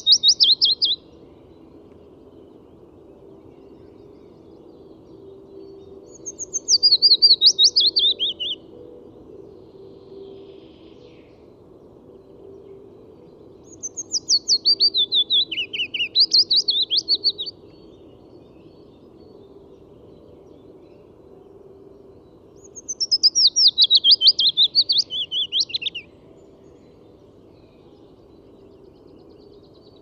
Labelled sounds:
Willow Warbler (Phylloscopus trochilus)
- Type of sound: song